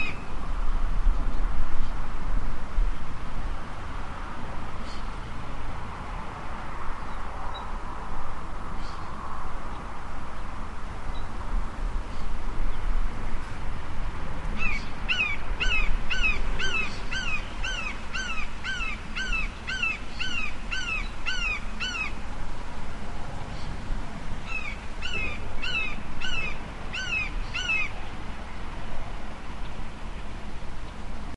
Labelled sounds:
Red-shouldered Hawk (Buteo lineatus)
- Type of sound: song